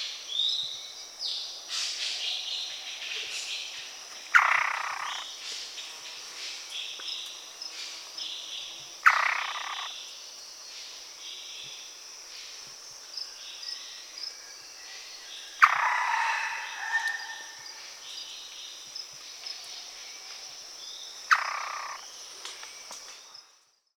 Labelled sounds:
Red-headed Trogon (Harpactes erythrocephalus)
- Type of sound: call
- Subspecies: annamensis
- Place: Tambon Hin Tung, Amphoe Mueang Nakhon Nayok, Chang Wat Nakhon Nayok, Thailand
- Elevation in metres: 750
- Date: 2016-02-10 17:30